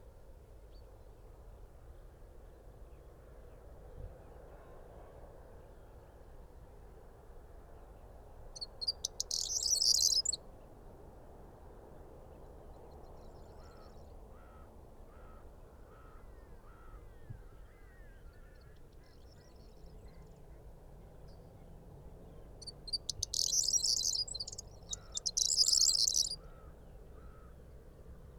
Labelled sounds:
Corn Bunting (Emberiza calandra)
- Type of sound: song